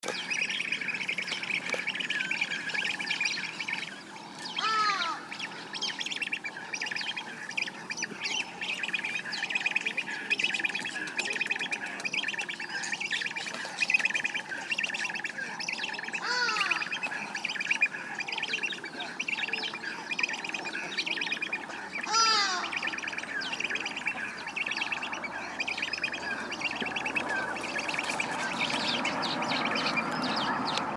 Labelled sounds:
Hadada Ibis (Bostrychia hagedash)
- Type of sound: song
- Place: Theewaterskloof Local Municipality (near Grabouw), Overberg District Municipality, Western Cape, South Africa
- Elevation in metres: 240
- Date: 2019-11-17 07:30
- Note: Babies of cormorants and Anhinga begging calls